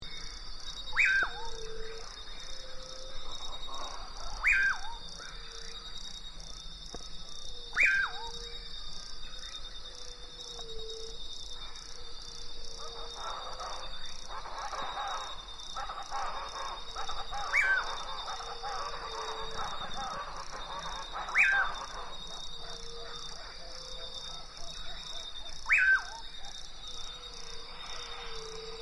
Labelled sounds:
Pauraque (Nyctidromus albicollis)
- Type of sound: song
- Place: Pantanal Wildlife Center, MT, Brazil
- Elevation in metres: 110
- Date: 2011-09-04 05:10
- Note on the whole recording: Bird singing from tall grass/large shrubby area off-trail. Habitat is tropical deciduous woodland